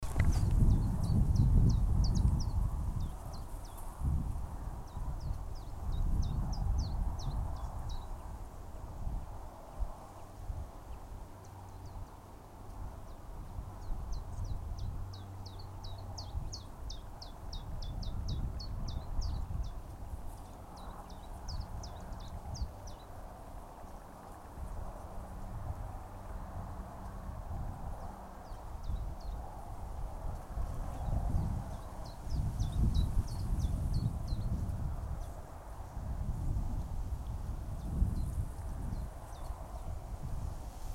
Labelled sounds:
Common Chiffchaff (Phylloscopus collybita)
- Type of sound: song
- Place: Aiguamolls de l'Alt Empordà (near Sant Pere Pescador), Girona, Catalonia, Spain
- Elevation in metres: 0
- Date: 2014-10-24 12:00